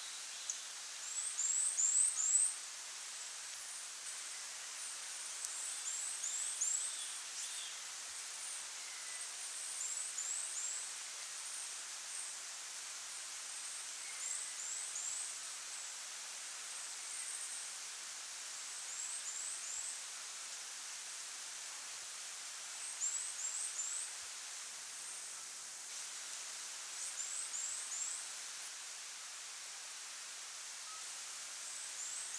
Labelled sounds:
Fawn-breasted Tanager (Pipraeidea melanonota)
- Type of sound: subsong